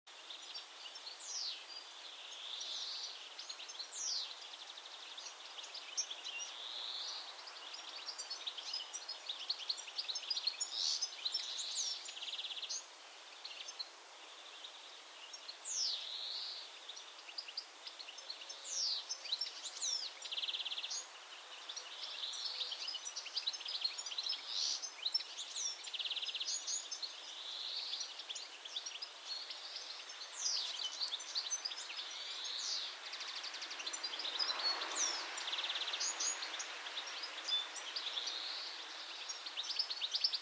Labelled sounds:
European Goldfinch (Carduelis carduelis)
- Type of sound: call, song
- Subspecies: parva
- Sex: male
- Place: refugio de la serpiente, estepa, Sevilla, Andalucía, Spain
- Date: 2015-06-13
- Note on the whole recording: Un refugio natural en el que se han reabilitado cuatro hectáreas de terreno donde se ha plantado toda una variedad de vegetación mediterránea, se han instalado puntos de agua y comida para las aves (estos últimos sólo en invierno), se ha colocado una estación de anillamiento de aves que se utiliza regularmente y se ha restaurado una casa típica antigua. En Los alrededores hay serranía escarpada con Pinus alepensis y suelo calizo con matorral propio de este terreno, y una de las particularidades del lugar es que hay un abundante sotobosque de palmito y romero